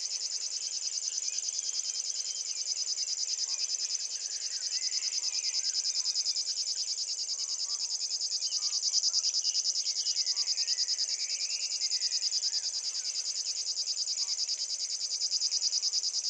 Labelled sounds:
River Warbler (Locustella fluviatilis)